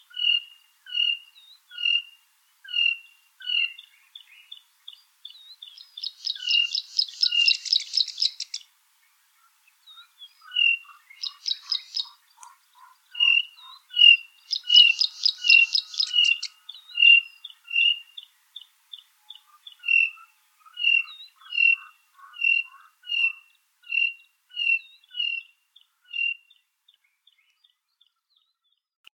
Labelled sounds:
Barred Wren-Warbler (Calamonastes fasciolatus)
- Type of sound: call